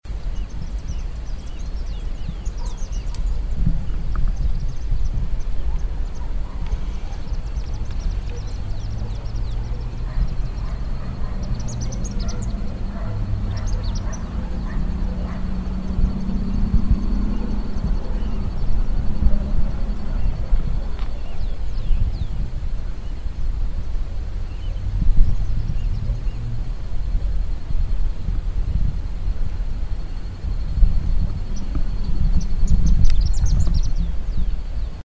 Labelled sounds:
Sick's Swift (Chaetura meridionalis)
- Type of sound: call, song
- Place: Garça, São Paulo, Brazil
- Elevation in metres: 650
- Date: 2010-10-31 10:00
- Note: FNJV 30189